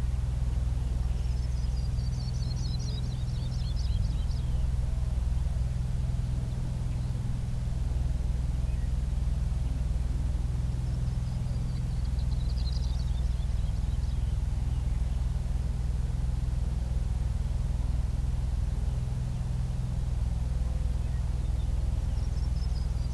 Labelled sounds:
Sprague's Pipit (Anthus spragueii)
- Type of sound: song